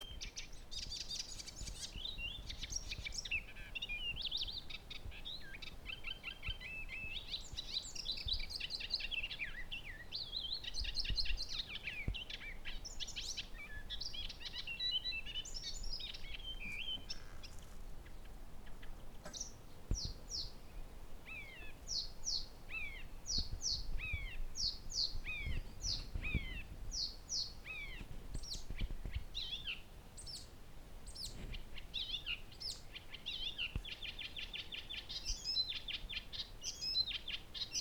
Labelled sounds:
Icterine Warbler (Hippolais icterina)
- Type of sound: song
- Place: Bjurholm Municipality, Västerbottens län, Sweden
- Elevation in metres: 200
- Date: 2021-06-16 16:38